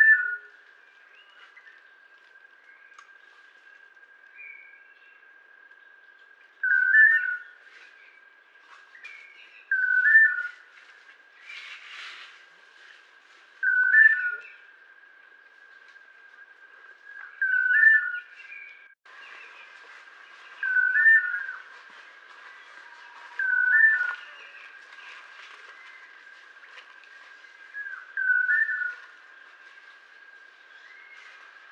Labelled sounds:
Long-tailed Manakin (Chiroxiphia linearis)
- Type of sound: call